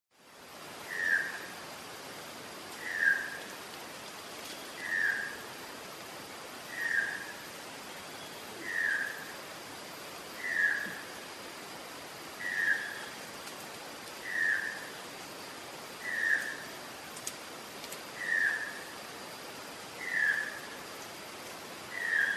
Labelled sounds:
Channel-billed Toucan (Ramphastos vitellinus)
- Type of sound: song
- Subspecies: culminatus
- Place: Bosque Protector Colonso, Tena, Napo, Ecuador
- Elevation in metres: 1100
- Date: 2011-12-10 08:00